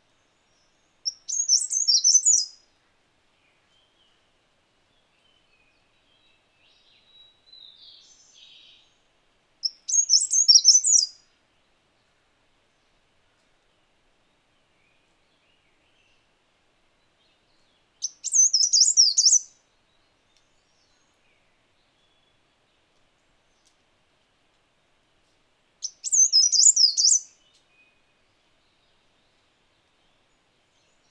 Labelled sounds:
Grey-hooded Warbler (Phylloscopus xanthoschistos)
- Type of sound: song